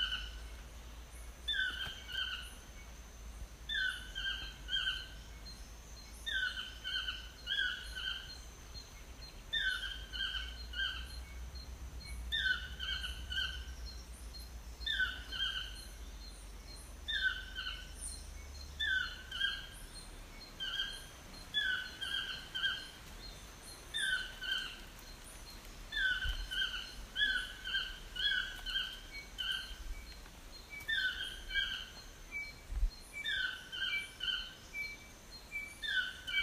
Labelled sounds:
Yellow-throated Toucan (Ramphastos ambiguus)
- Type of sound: call